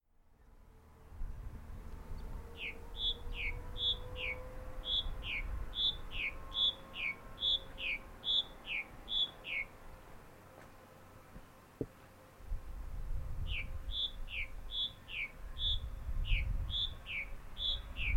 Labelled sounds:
Rüppell's Robin-Chat (Cossypha semirufa)
- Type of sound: call, song?
- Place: B30 below Lemolima Lodge, Simien NP, North Gondar, Amhara, Ethiopia
- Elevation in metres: 2800
- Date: 2019-04-11 10:00
- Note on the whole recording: Bird calling (or some simple form of song?) after flying across road and whilst visible on edge of dense shrubbery